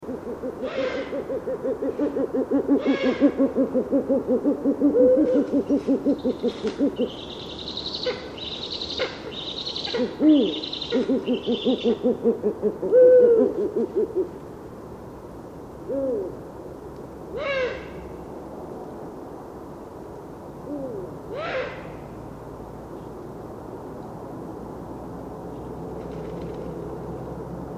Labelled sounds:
Eurasian Eagle-Owl (Bubo bubo)
- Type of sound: call, song
- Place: Karlsborg, Västergötland, Sweden
- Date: 2009-03-09 18:20
- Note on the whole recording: Mr. and Mrs. Bubo have an private party. Terrible roadnoice in background